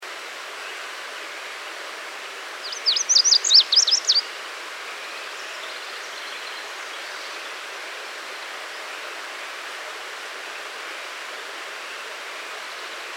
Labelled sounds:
Lazuli Bunting (Passerina amoena)
- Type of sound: song
- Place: Mix Canyon, Solano County, California, United States
- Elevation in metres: 280
- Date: 2023-05-09 07:08
- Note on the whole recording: stream noise; note that each Laz Bunting recording in this Mix Cyn-Blue Ridge set 5-9-23 is a different individual